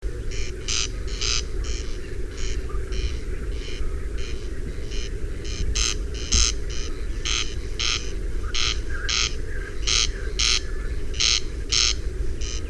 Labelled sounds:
Corn Crake (Crex crex)
- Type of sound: song
- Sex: male
- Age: adult
- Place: Varennes-le-Grand, Saône-et-Loire, Bourgogne-Franche-Comté, France
- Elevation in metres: 170
- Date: 2021-06-01 23:30